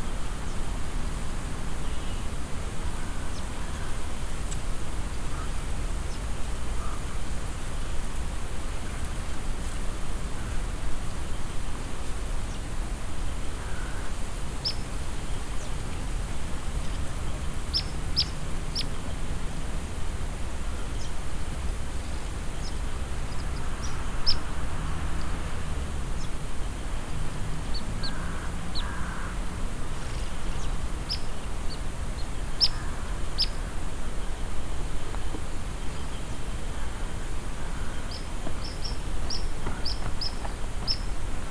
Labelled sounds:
Little Bee-eater (Merops pusillus)
- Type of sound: call